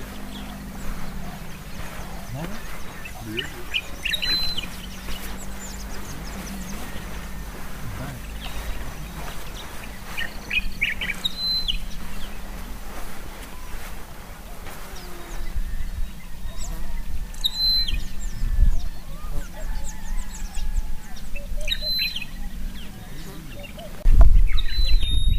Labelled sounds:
Rosy-patched Bushshrike (Telophorus cruentus)